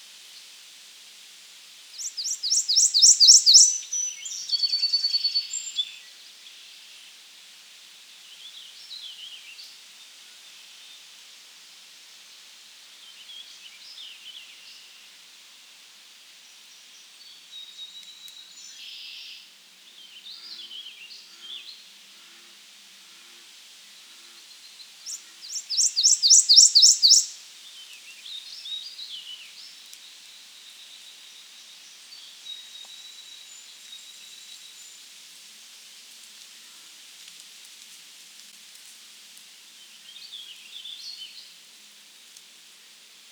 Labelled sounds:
Prothonotary Warbler (Protonotaria citrea)
- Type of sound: song